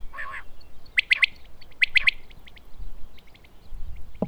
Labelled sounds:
Common Quail (Coturnix coturnix)
- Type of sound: song
- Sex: male
- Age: adult
- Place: Aeroporto Norte, Portugal
- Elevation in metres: 50
- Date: 2023-07-16 19:07